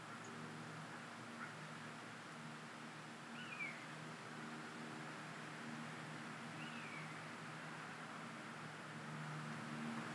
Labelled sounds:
Common Buzzard (Buteo buteo)
- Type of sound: flight call
- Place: Bobingen / Schwettinger -in Bayern, Germany
- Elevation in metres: 516
- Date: 2019-09-29